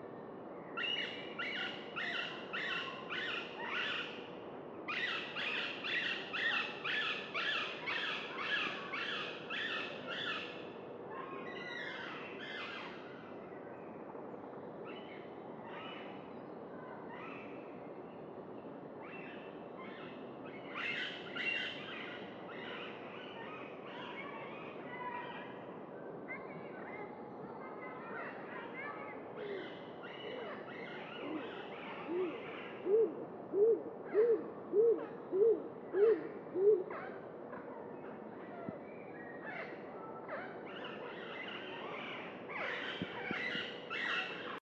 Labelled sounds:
Stock Dove (Columba oenas)
- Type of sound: song